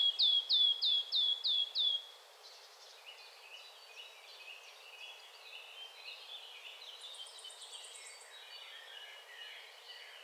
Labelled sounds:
Wood Warbler (Phylloscopus sibilatrix)